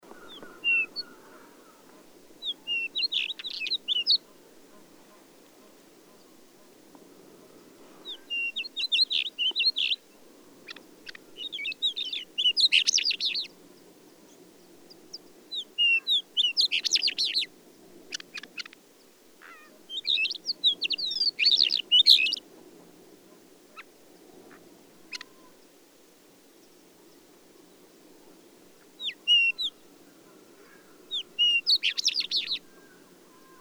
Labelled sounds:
White-throated Bush Chat (Saxicola insignis)
- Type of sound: song
- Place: Bayankhongorijn Khukh Nuur, Mongolia
- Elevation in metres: 3100
- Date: 2013-05-31 21:04